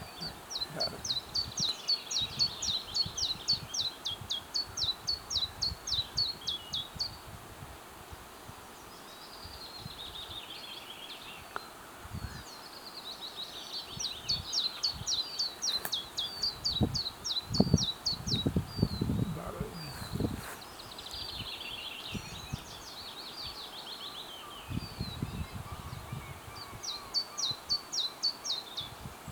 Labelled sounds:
Common Chiffchaff (Phylloscopus collybita)
- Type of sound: aberrant, song
- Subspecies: tristis
- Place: Korsholm, Valsörarna Bird Observatory, Finland
- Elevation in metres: 0
- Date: 2019-06-02 09:00